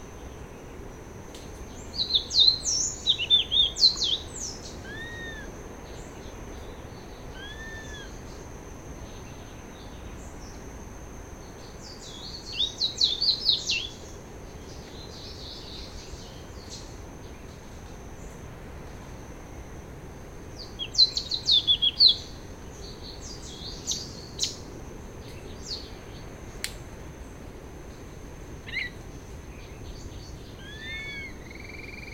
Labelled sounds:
Mangrove Warbler (Setophaga petechia)
- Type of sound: song